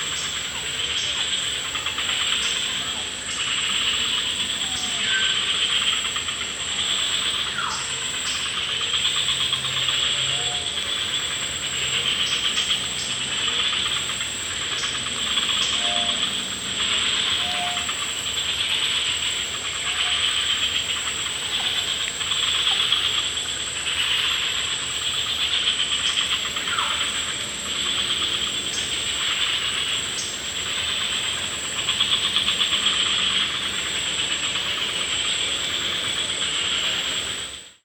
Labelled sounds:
Nicobar Island Frog (Hylarana nicobariensis)
- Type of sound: advertisement call